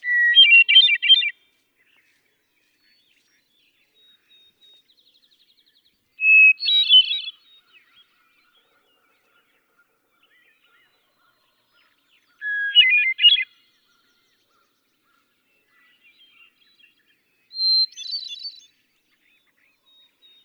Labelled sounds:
Hermit Thrush (Catharus guttatus)
- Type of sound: song